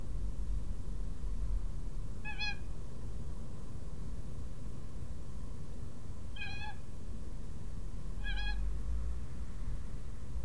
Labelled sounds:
Eurasian Coot (Fulica atra)
- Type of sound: flight call, nocturnal flight call
- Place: Great Britain (near Hunmanby), North Yorkshire, England, United Kingdom
- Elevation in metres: 60
- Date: 2020-04-05 21:23